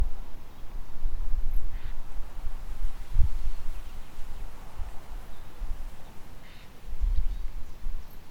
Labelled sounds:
Purple Heron (Ardea purpurea)
- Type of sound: call
- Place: Great Britain, Durleigh Reservoir, Somerset, England, United Kingdom
- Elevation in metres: 30
- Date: 2020-09-08 11:13